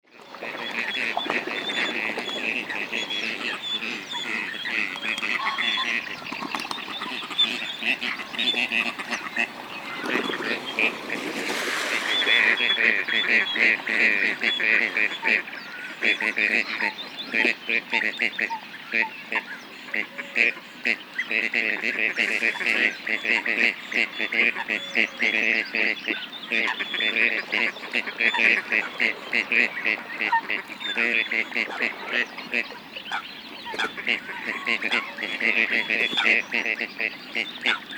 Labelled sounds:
Gadwall (Mareca strepera)
- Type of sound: call, flight call, song
- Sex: female, male
- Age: adult
- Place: Gmina Urszulin, Powiat włodawski, lubelskie, Poland
- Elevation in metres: 170
- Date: 2020-05-01 10:30